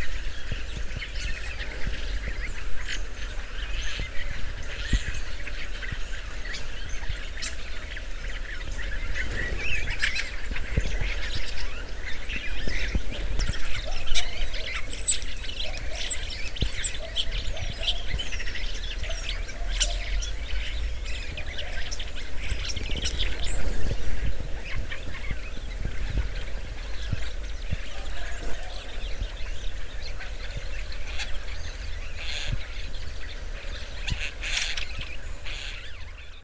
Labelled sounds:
Fieldfare (Turdus pilaris)
- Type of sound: song